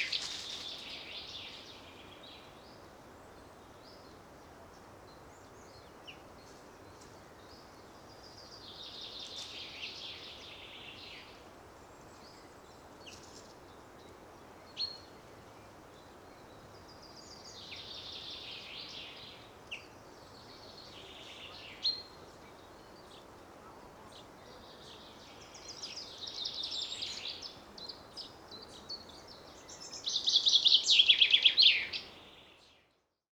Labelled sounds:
Common Chaffinch (Fringilla coelebs)
- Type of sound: song